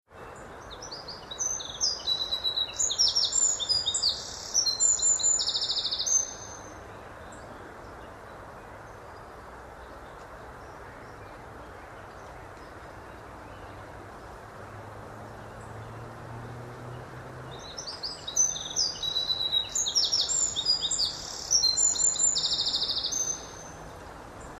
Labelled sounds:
Eurasian Wren (Troglodytes troglodytes)
- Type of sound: song
- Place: Genneper Parken, Eindhoven, Noord-Brabant, Netherlands
- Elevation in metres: 20
- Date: 2019-04-18 15:59